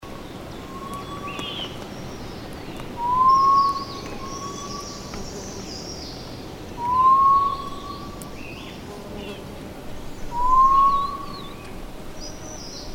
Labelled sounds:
Hill Partridge (Arborophila torqueola)
- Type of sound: call
- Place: Eaglenest Wildlife Sanctuary, Arunachal Pradesh, India
- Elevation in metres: 2800
- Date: 2011-04-22 14:00
- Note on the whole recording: natural calls